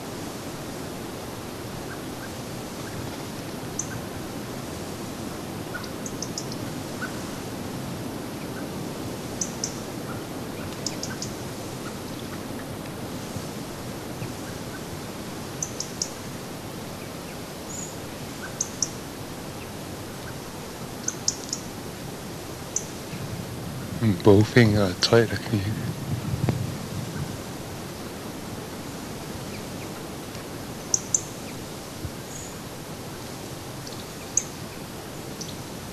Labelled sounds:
European Robin (Erithacus rubecula)
- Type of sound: call